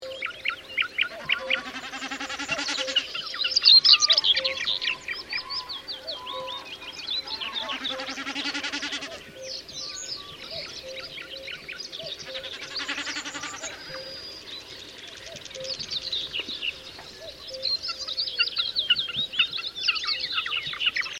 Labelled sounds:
Common Snipe (Gallinago gallinago)
- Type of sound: song
- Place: Budy, Biebrza Marshes, Poland
- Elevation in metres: 100
- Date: 2012-05-26 00:00